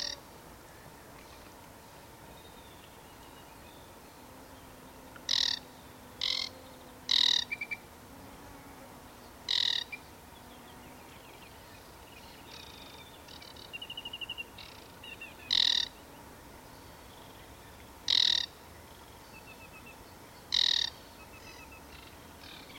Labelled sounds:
Aquatic Warbler (Acrocephalus paludicola)
- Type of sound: song